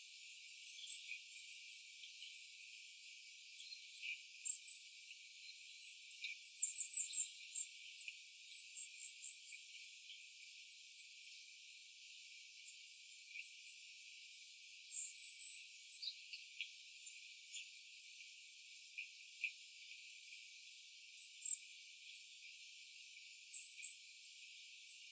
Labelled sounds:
Goldcrest (Regulus regulus)
- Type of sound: call